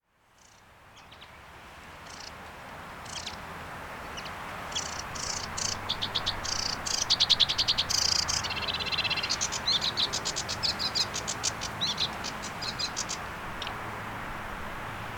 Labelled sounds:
Sedge Warbler (Acrocephalus schoenobaenus)
- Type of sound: song
- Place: Exminster Marshes, Devon, United Kingdom
- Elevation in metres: 4
- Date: 2012-05-11